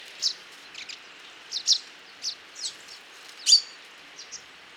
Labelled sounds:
Sudan Golden Sparrow (Passer luteus)
- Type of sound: call
- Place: Arrondissement de Quimper (near Île-de-Sein), Finistère, Bretagne, France
- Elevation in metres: 10
- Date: 2023-10-05 19:30